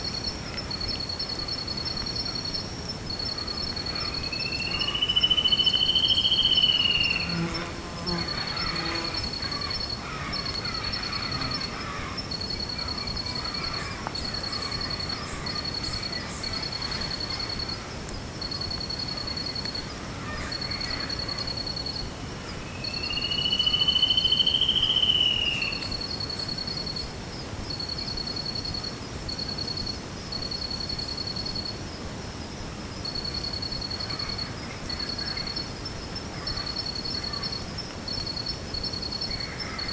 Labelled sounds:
Vinaceous-breasted Amazon (Amazona vinacea)
- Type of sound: flight call
- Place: Parque Provincial Cruce Caballero, Misiones, Argentina
- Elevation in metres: 650
- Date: 2019-03-24 08:30
- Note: Registro lejano de Amazona vinacea